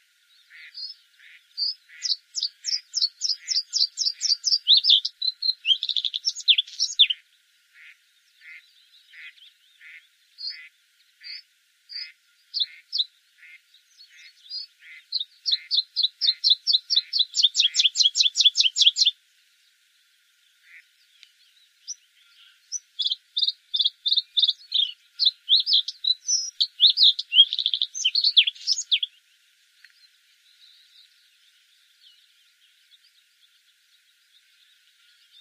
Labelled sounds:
Bluethroat (Luscinia svecica)
- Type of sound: song